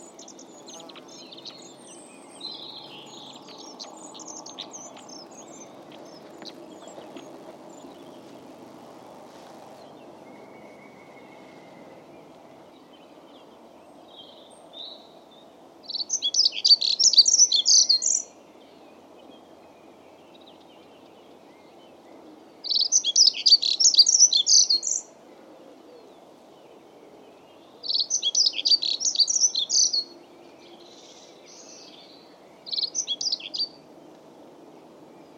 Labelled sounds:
Dunnock (Prunella modularis)
- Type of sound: song